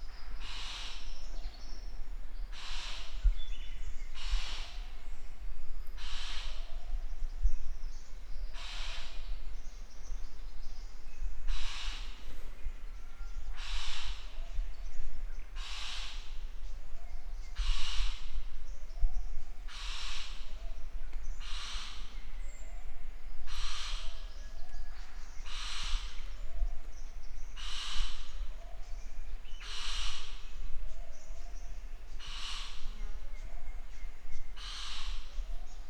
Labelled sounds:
Satin Bowerbird (Ptilonorhynchus violaceus)
- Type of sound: call